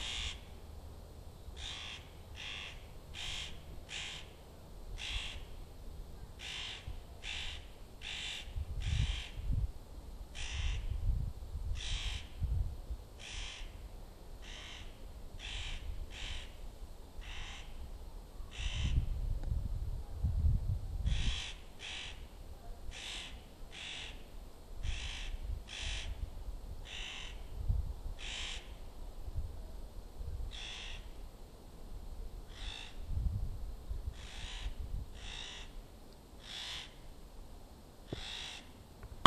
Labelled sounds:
Spotted Nutcracker (Nucifraga caryocatactes)
- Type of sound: call
- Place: Mala Peca, Črna na Koroškem, Slovenia
- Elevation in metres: 1500
- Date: 2016-12-26 13:30